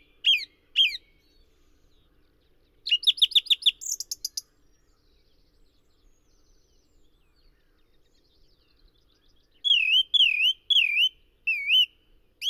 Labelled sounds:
Song Thrush (Turdus philomelos)
- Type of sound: song